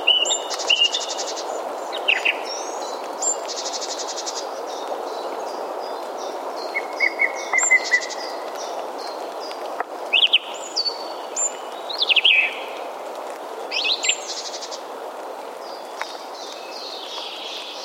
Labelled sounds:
Song Thrush (Turdus philomelos)
- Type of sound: song